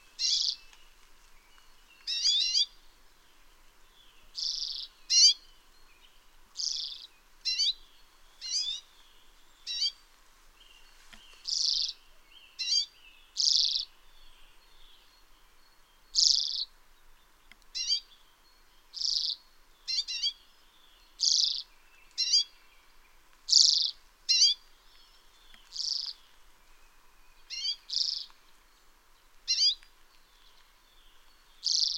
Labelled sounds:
Lesser Redpoll (Acanthis cabaret)
- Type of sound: song